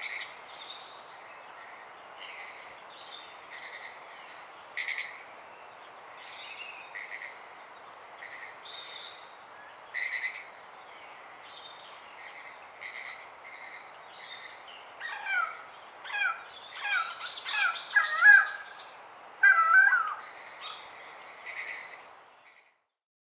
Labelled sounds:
Melanesian Megapode (Megapodius eremita)
- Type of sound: call
- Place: Kaitare'ei, Kunua District, Autonomous Region of Bougainville, Papua New Guinea
- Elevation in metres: 775
- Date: 2019-10-22 06:15